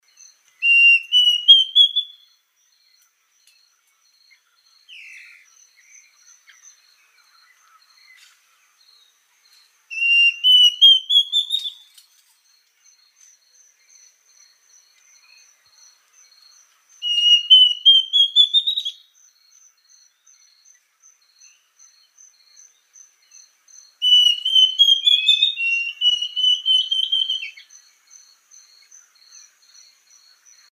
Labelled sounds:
Northern Chestnut-tailed Antbird (Sciaphylax castanea)
- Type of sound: song
- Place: Quebrada Mishquiyacu, Moyobamba, Peru
- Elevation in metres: 1600
- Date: 2010-12-25